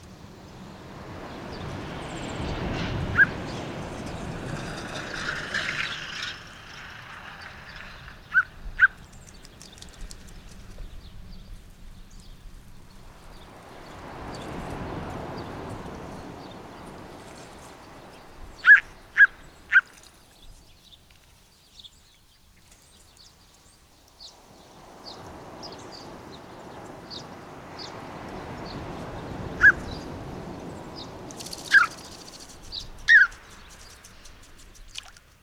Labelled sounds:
Hooded Dotterel (Thinornis cucullatus)
- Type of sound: call